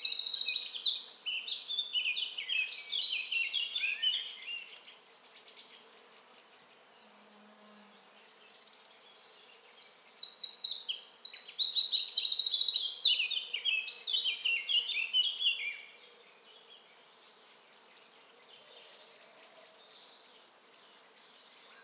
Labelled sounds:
Eurasian Wren (Troglodytes troglodytes)
- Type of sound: song